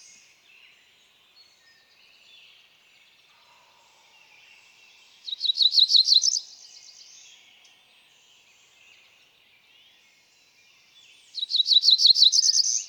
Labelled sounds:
Cerulean Warbler (Setophaga cerulea)